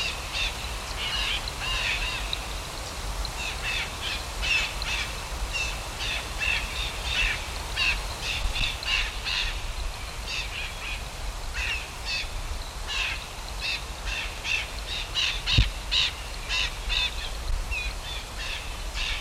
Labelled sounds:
Golden-plumed Parakeet (Leptosittaca branickii)
- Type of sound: call